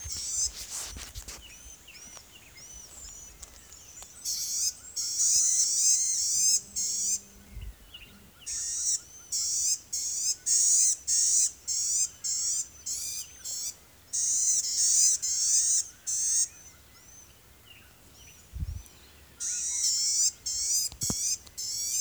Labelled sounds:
Lazy Cisticola (Cisticola aberrans)
- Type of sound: alarm call
- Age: adult
- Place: Lokovhela Mountain Cottages, Makhado Local Municipality, Far North, Limpopo, South Africa
- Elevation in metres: 1400
- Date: 2019-09-16 06:57
- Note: Pair of birds alarm calling at cat. Looked like a cisticola or prinia. Habitat: wooded rocky canyon. Track not modified